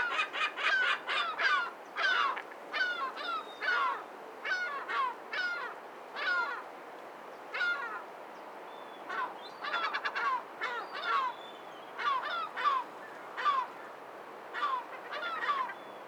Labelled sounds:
Kelp Gull (Larus dominicanus)
- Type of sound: call